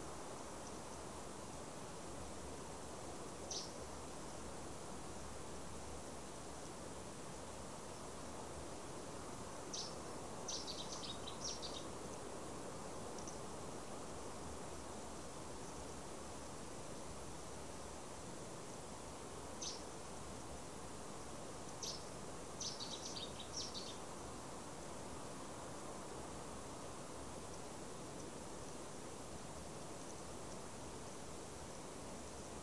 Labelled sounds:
Cetti's Warbler (Cettia cetti)
- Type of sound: song